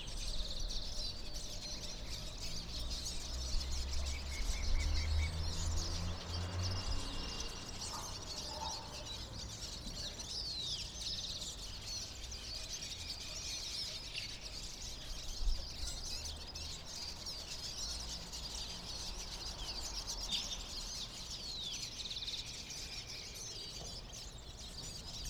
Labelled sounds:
Hooded Siskin (Spinus magellanicus)